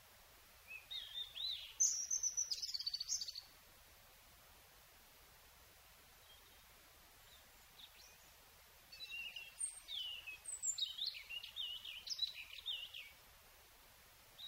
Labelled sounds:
European Robin (Erithacus rubecula)
- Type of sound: song